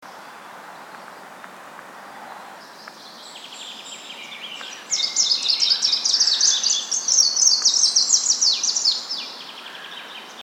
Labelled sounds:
Greenish Warbler (Phylloscopus trochiloides)
- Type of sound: song
- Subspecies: viridanus
- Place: Berdsk, gorod Berdsk, Novosibirskaya oblast, Russian Federation
- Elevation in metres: 150
- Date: 2003-06-21